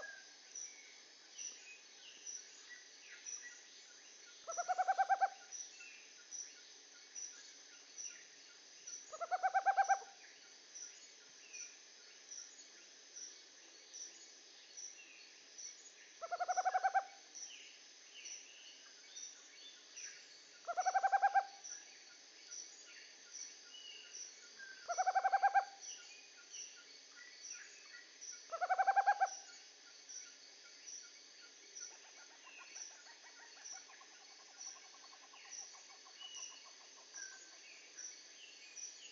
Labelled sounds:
Tropical Screech Owl (Megascops choliba)
- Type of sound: song